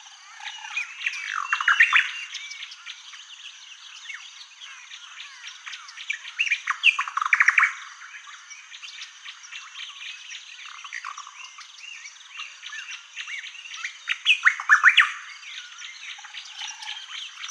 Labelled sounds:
Eastern Nicator (Nicator gularis)
- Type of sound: song